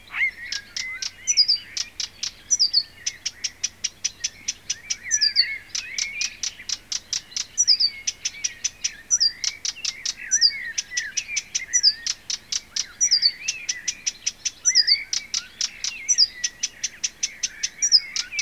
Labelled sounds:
Blyth's Reed Warbler (Acrocephalus dumetorum)
- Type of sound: song